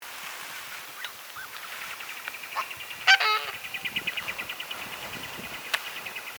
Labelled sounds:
Coscoroba Swan (Coscoroba coscoroba)
- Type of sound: call
- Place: R16-Strobel Plateau, Santa Cruz Province, Argentina
- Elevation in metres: 1000
- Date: 2019-02-01 20:00
- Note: About 150ft away. Responding to my approach